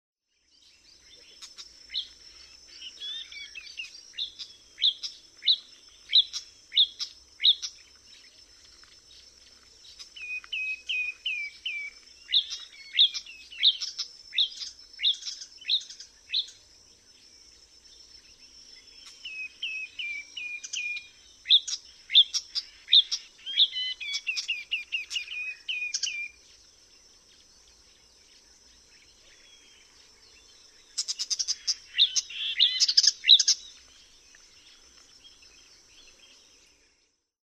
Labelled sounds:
Red-faced Cisticola (Cisticola erythrops)